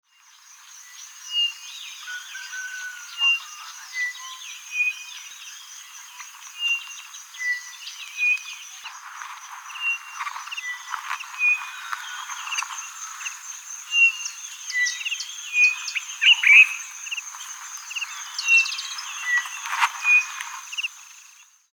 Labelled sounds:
Chinspot Batis (Batis molitor)
- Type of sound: song
- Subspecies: puella
- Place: Gwassi Hills (eastern foothills), Nyanza, Kenya
- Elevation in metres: 1300
- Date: 2017-03-26 08:50